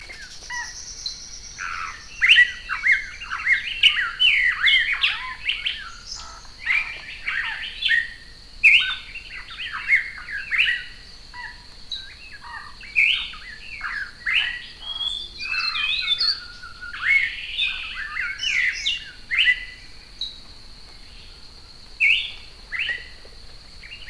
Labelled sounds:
Blue-and-white Mockingbird (Melanotis hypoleucus)
- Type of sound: song
- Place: Canyon del Sumidero, Chiapas, Mexico
- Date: 2003-04-15 07:00
- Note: ID certainty 100%. (Archiv. tape 167 side A track 24 seq. B)